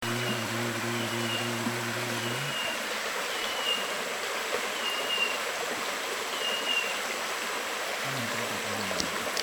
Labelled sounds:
Speckled Mourner (Laniocera rufescens)
- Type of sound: song
- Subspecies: rufescens
- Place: El, Limon, Olancho Department, Honduras
- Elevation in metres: 200
- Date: 2017-02-07 14:00